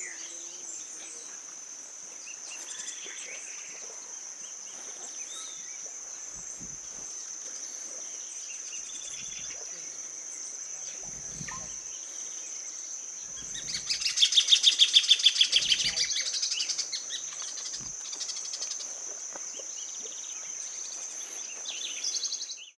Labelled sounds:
Plain Thornbird (Phacellodomus inornatus)
- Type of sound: song